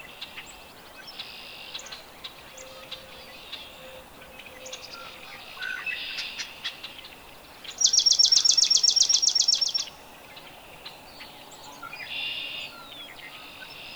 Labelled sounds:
Swamp Sparrow (Melospiza georgiana)
- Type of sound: song